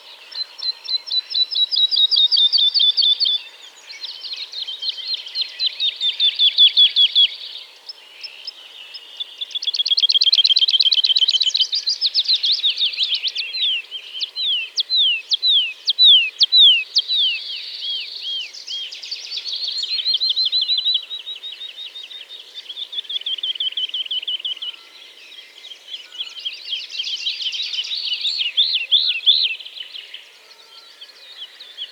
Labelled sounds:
Woodlark (Lullula arborea)
- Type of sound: song
- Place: Moisson, Yvelines, Île-de-France, France
- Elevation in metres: 30
- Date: 2018-05-01 08:00